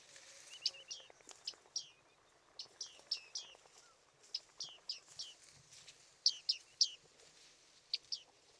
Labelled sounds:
Bearded Reedling (Panurus biarmicus)
- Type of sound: call
- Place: Tsagaan Burgaasanii Hüryee, Zereg, Khovd, Mongolia
- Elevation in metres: 1100
- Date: 2022-09-02 17:30